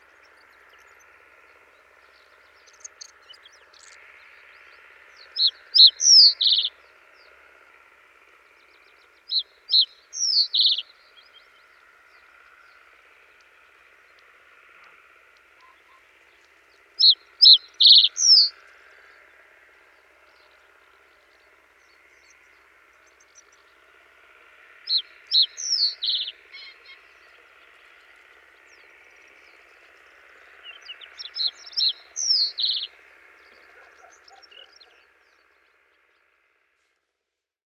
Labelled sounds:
Common Reed Bunting (Emberiza schoeniclus)
- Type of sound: song